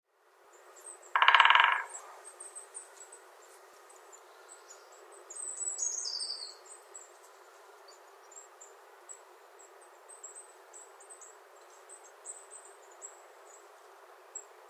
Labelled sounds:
Great Spotted Woodpecker (Dendrocopos major)
- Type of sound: drumming
- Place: Zorgvliet, Den Haag, ZH, Netherlands
- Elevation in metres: 4
- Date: 2011-01-17 10:20
- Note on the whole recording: 13 drummings. After 80se they become less frequent. [52.089, 4.288, ul140308]